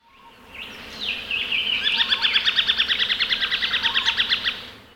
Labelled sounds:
White-plumed Honeyeater (Ptilotula penicillata)
- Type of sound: call
- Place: Capertee River, NSW, Australia
- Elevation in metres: 320
- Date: 2013-11-21 10:00